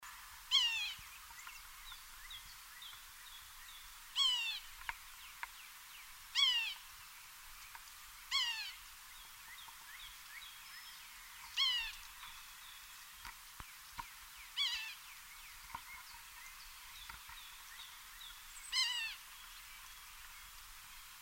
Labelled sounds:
Yellow-bellied Sapsucker (Sphyrapicus varius)
- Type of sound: call
- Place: Jacobson Park, Fayette County, Kentucky, United States
- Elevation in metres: 300
- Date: 2015-04-05